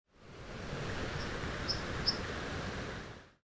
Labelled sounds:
White-throated Dipper (Cinclus cinclus)
- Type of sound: call, flight call
- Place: Ireland, Kingscourt, County Cavan
- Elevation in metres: 60
- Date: 2022-02-25 19:30
- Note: - Dipper flight call - Recorded next to fast flowing river in Dún A Rí Forest Park